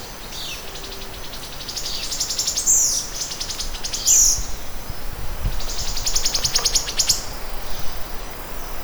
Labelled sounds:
Olive-green Tanager (Orthogonys chloricterus)
- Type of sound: song
- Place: Perequê, Angra dos Reis, Rio de Janeiro, Brazil
- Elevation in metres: 0
- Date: 2017-12-27 10:30